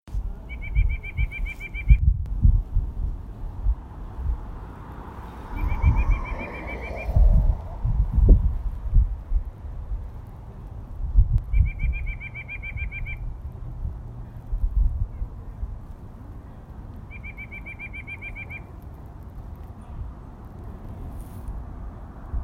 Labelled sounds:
White-breasted Nuthatch (Sitta carolinensis)
- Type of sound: call
- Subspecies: carolinensis
- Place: Minneapolis, Hennepin County, Minnesota, United States
- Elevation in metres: 260
- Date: 2020-03-09 12:00